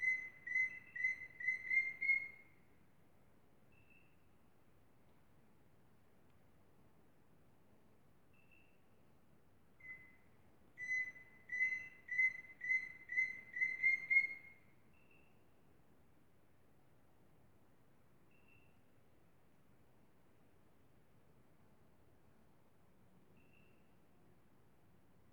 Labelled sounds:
Chestnut-naped Antpitta (Grallaria nuchalis)
- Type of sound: song